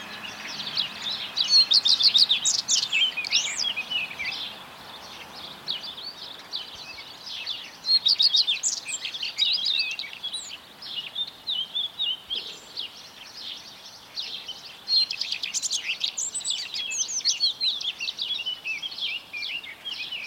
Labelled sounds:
Common Redstart (Phoenicurus phoenicurus)
- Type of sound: song
- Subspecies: phoenicurus
- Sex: male
- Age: adult
- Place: Basel, Basel-Stadt, Basel-Stadt, Switzerland
- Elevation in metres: 260
- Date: 2022-04-29 07:35
- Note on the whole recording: 2cy male